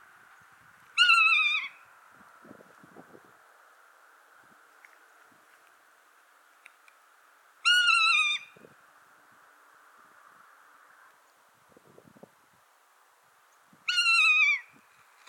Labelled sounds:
Rough-legged Buzzard (Buteo lagopus)
- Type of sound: alarm call
- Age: adult
- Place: Ice Cut, Dalton Highway, United States
- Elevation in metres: 360
- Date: 2022-08-08 08:30